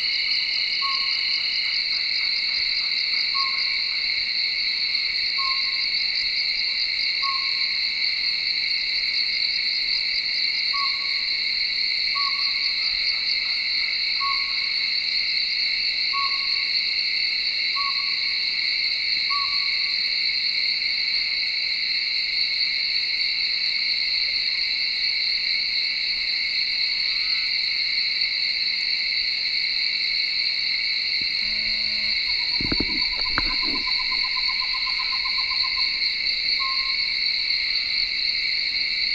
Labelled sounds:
Northern Pygmy Owl (Glaucidium californicum)
- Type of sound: call